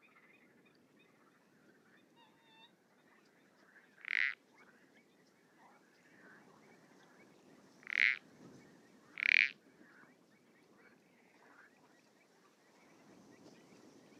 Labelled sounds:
Parsley Frog (Pelodytes punctatus)
- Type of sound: advertisement call